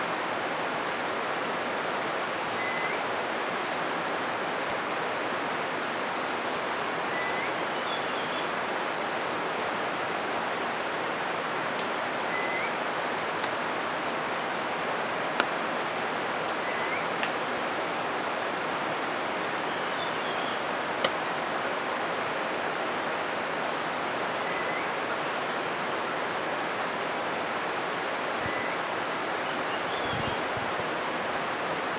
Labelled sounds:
Rusty Laughingthrush (Pterorhinus poecilorhynchus)
- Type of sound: call
- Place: Taiwan, Yilan County, Taiwan Province
- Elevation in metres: 380
- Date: 2019-12-28 14:38
- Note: A 2000Hz one-noted whistling all, from quite a distance